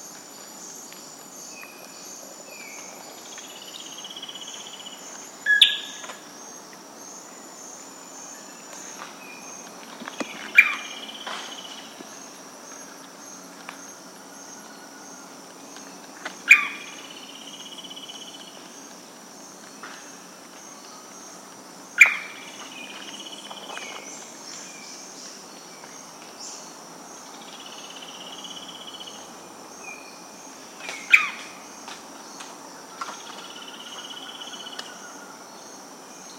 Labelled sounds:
Riverside Wren (Cantorchilus semibadius)